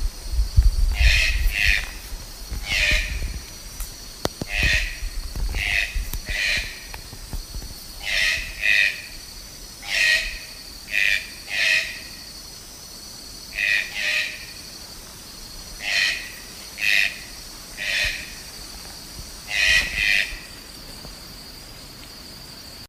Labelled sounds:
Green-billed Toucan (Ramphastos dicolorus)